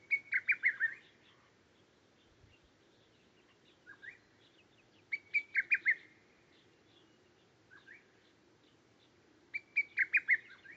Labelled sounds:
Lesser Cuckoo (Cuculus poliocephalus)